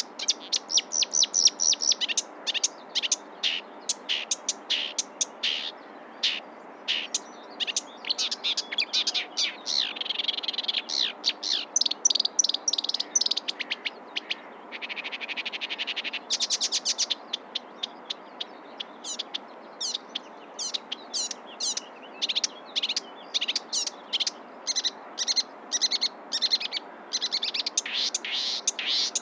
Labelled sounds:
Marsh Warbler (Acrocephalus palustris)
- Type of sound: song